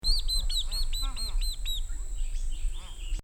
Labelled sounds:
Comb-crested Jacana (Irediparra gallinacea)
- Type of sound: call
- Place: Lakefield National Park, QLD, Australia
- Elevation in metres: 30
- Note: ssp:novaehollandiae not recognised by IOC, WPV